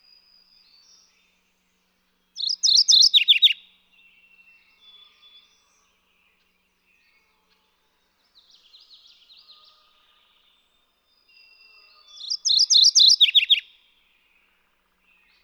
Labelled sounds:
Mourning Warbler (Geothlypis philadelphia)
- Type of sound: song